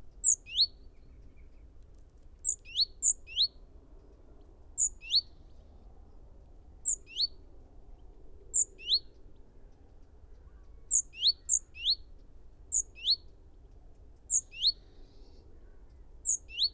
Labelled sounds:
Great Tit (Parus major)
- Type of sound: call